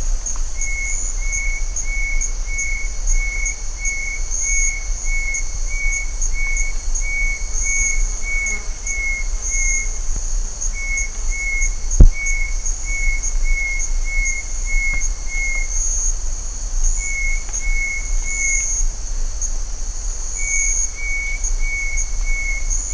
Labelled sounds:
Rondonia Bushbird (Clytoctantes atrogularis)
- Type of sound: song